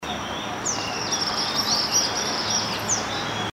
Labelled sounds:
Asian Palm Swift (Cypsiurus balasiensis)
- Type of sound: call
- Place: Pakarung Guest House, Muang Phetchaburi, Thailand
- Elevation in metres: 5
- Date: 2012-01-23